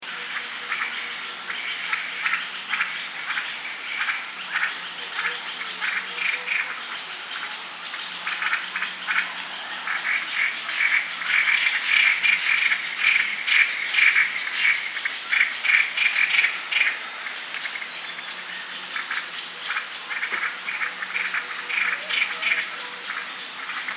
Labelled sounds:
Terrestrial Brownbul (Phyllastrephus terrestris)
- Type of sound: call
- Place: Dlinza Forest Nature Reserve, Kwazulu-Natal, South Africa
- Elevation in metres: 550
- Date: 2016-04-08 08:30